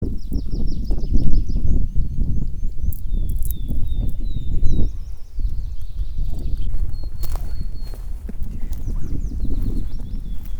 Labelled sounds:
Willow Tit (Poecile montanus)
- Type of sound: song
- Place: Kilemarskiy Rayon, Mari El Republic, Russian Federation
- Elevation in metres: 90
- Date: 2019-05-04 07:30